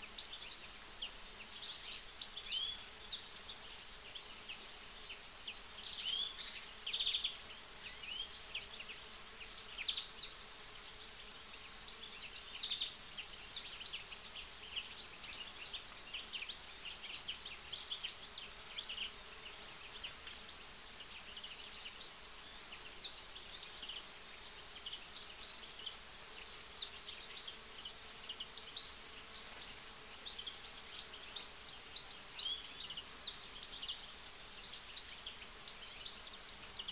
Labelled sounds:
European Greenfinch (Chloris chloris)
- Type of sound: call